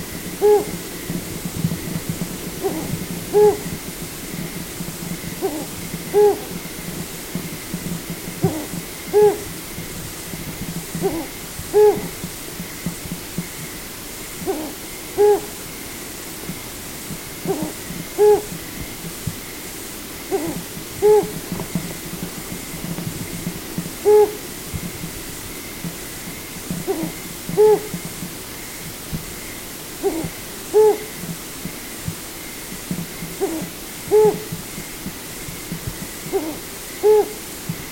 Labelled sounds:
Flammulated Owl (Psiloscops flammeolus)
- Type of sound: call